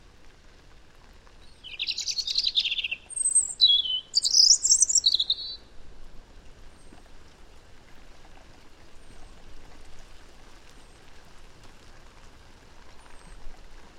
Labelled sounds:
European Robin (Erithacus rubecula)
- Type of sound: song
- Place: F44 - LA-CHAPELLE-SUR-ERDRE, center, France
- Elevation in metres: 30
- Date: 2016-01-03 07:30
- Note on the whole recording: wildtronics, under rain condition